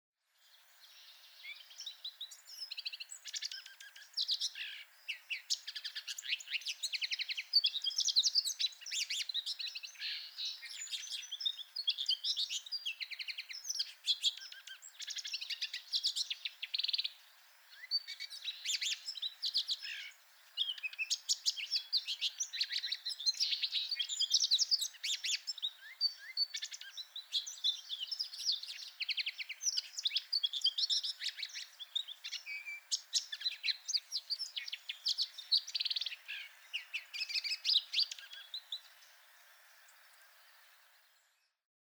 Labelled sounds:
Lawrence's Goldfinch (Spinus lawrencei)
- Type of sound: song
- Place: Bird and Butterfly Garden, Tijuana River Valley Regional Park, San Diego Co, California, United States
- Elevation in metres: 10
- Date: 2012-03-10 11:00